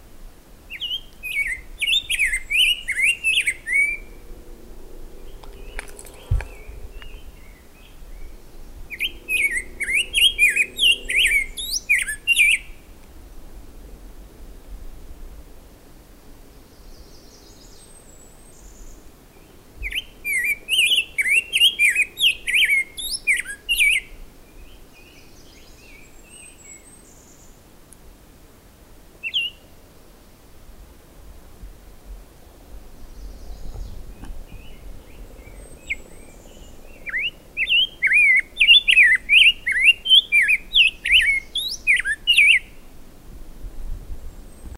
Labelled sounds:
Rose-breasted Grosbeak (Pheucticus ludovicianus)
- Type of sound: song